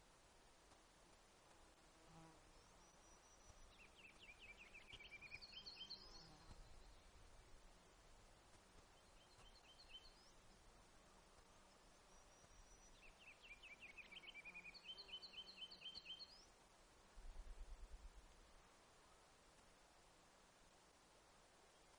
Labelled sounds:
Ruby-crowned Kinglet (Corthylio calendula)
- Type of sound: song
- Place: Florence Creek Lake, Alaska, United States
- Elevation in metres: 255
- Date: 2018-06-07